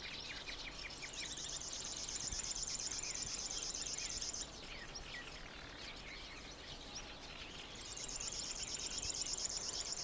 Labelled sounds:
River Warbler (Locustella fluviatilis)
- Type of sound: song